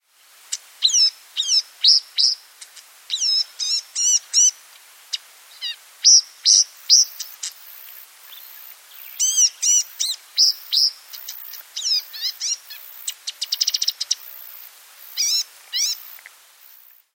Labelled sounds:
Lazy Cisticola (Cisticola aberrans)
- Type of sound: song
- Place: Near Langholm, Bathurst district, Eastern Cape, South Africa
- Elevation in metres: 170
- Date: 2022-02-22 08:44
- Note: Calling from the top of a low bush in a clearing